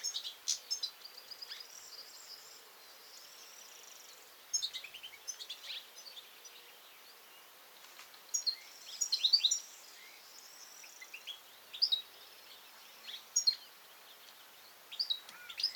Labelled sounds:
European Goldfinch (Carduelis carduelis)